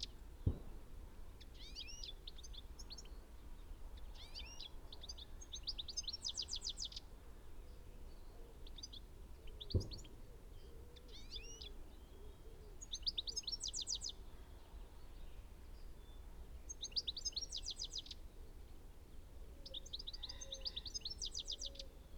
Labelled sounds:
European Goldfinch (Carduelis carduelis)
- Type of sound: song